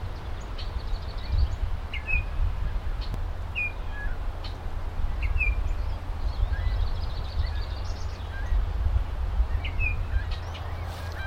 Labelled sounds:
Baltimore Oriole (Icterus galbula)
- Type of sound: call, song
- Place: Châteauguay, Canada
- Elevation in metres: 30
- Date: 2015-05-14 10:00